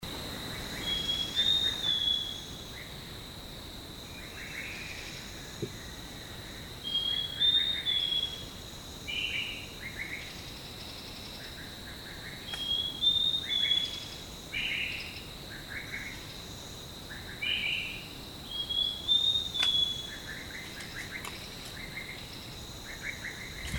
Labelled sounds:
Spot-necked Babbler (Stachyris strialata)
- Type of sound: song
- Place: Jianfengling, Hainan Sheng, China
- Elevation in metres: 900
- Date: 2022-01-13 08:30